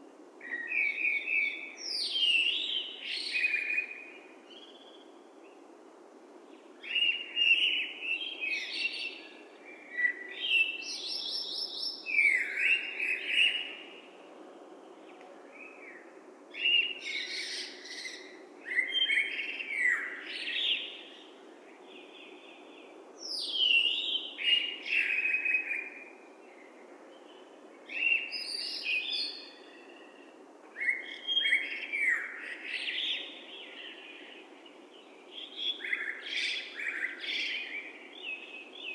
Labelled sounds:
Chinese Blackbird (Turdus mandarinus)
- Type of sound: dawn song